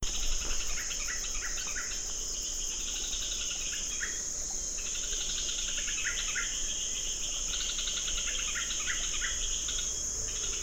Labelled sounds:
Little Greenbul (Eurillas virens)
- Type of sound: call
- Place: The Neck, Bwindi NP, Kinkiizi, Kanungu, Western Region, Uganda
- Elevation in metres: 1500
- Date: 2020-03-05 14:00